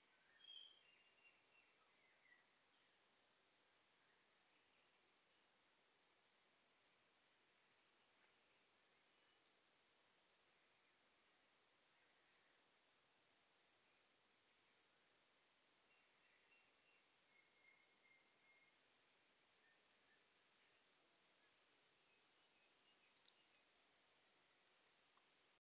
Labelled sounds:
Rufous-faced Warbler (Abroscopus albogularis)
- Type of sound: song